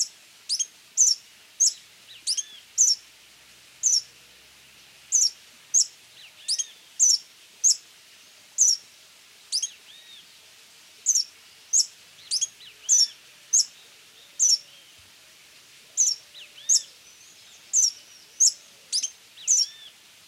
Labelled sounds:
Scale-throated Hermit (Phaethornis eurynome)
- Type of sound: song